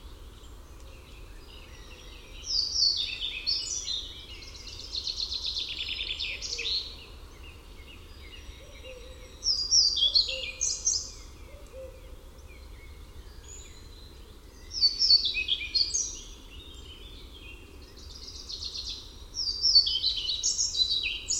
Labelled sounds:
European Pied Flycatcher (Ficedula hypoleuca)
- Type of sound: song